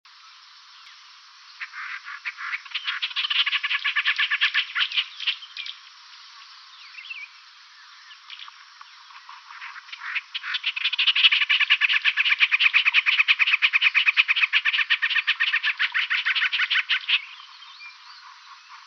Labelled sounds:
Northern Brownbul (Phyllastrephus strepitans)
- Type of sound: call, song
- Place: Del Monte Estate (south), Thika, Kenya
- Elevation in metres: 1350
- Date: 2014-11-11 11:30
- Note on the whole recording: Vocalisations from a pair of birds